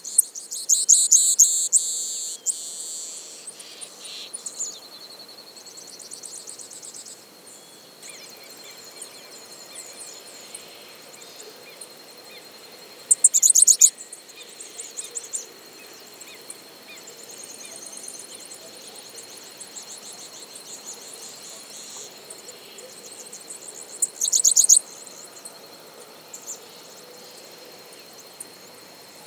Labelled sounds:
Grassland Yellow Finch (Sicalis luteola)